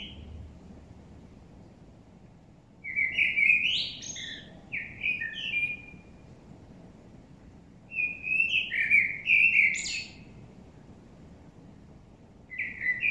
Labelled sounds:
Common Blackbird (Turdus merula)
- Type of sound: song